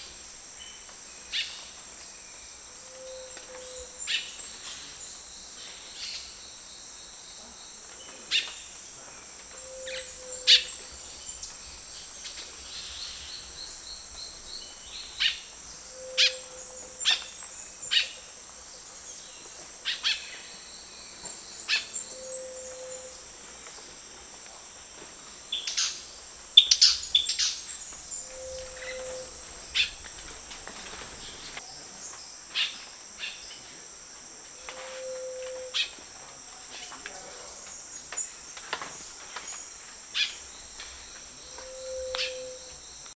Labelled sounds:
Scarlet-rumped Cacique (Cacicus microrhynchus)